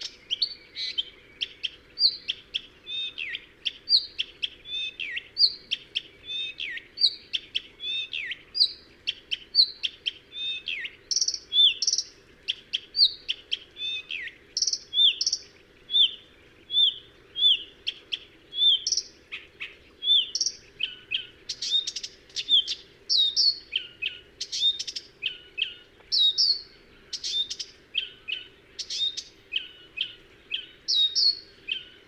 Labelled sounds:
Blyth's Reed Warbler (Acrocephalus dumetorum)
- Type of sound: song